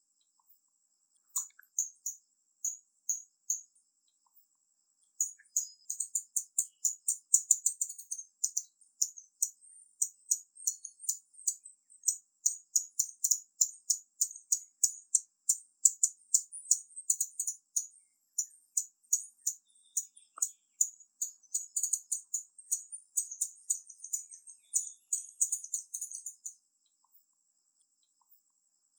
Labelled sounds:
Red-keeled Flowerpecker (Dicaeum australe)
- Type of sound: call
- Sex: male
- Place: Rajah Sikatuna NP, Bohol, Philippines
- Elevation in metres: 380
- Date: 2017-02-08 10:00